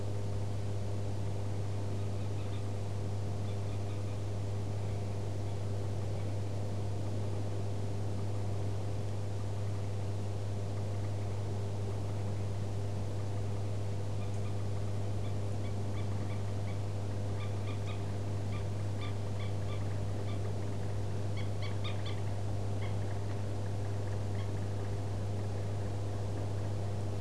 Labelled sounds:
Common Moorhen (Gallinula chloropus)
- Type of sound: flight call, nocturnal flight call
- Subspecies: chloropus
- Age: adult
- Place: Stratford-on-Avon District (near Earlswood), Warwickshire, England, United Kingdom
- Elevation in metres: 140
- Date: 2023-05-24 02:54
- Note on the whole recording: +5 gain applied to these calls of Common Moorhen featuring normal flight call and less frequently heard 'Quail' like calls. Recorded in a suburban location between two canal feeder reservoirs where the species breeds